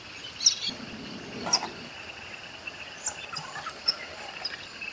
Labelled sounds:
White-rumped Sandpiper (Calidris fuscicollis)
- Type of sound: flight call
- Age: adult
- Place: Piscicultura - Goiânia, Goiânia, Goiás, Brazil
- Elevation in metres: 700
- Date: 2020-11-12 17:14